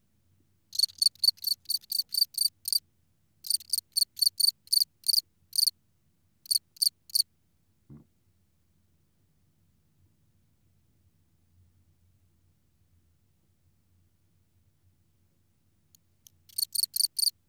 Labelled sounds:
Field Cricket (Gryllus campestris)
- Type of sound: courtship song